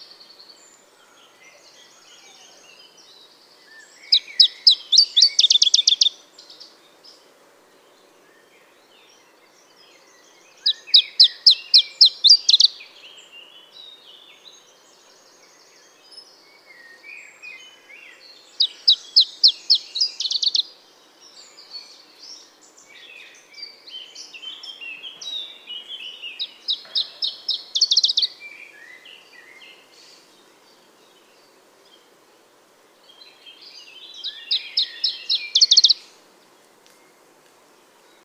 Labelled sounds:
Iberian Chiffchaff (Phylloscopus ibericus)
- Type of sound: Song